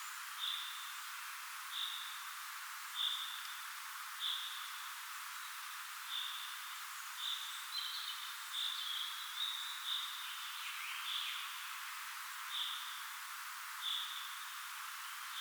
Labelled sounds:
Common Chaffinch (Fringilla coelebs)